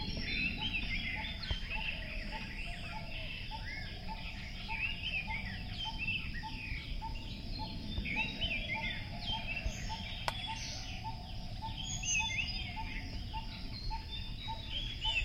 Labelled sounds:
Coppersmith Barbet (Psilopogon haemacephalus)
- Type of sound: song
- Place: Ranga Reddy, Telangana, India
- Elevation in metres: 700
- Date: 2019-07-28 06:30